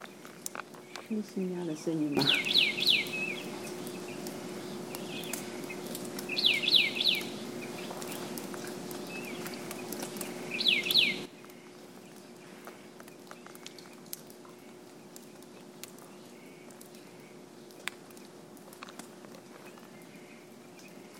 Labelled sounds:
Brown Bullfinch (Pyrrhula nipalensis)
- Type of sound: song
- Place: Xiulin Township, Hualien County, Taiwan
- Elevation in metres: 2400
- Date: 2013-05-29 15:30